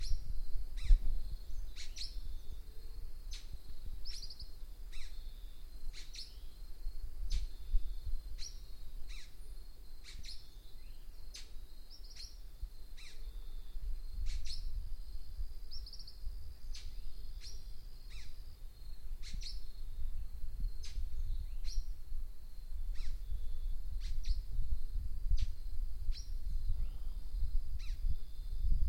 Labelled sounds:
Black-headed Saltator (Saltator atriceps)
- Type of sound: song
- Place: Paraíso, Cantón de Paraíso, Cartago, Costa Rica
- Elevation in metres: 1200
- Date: 2015-09-21 05:12
- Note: Dawn song. Bird singing from young second growth bordering coffee farm in dry ravine. Cloud cover 0%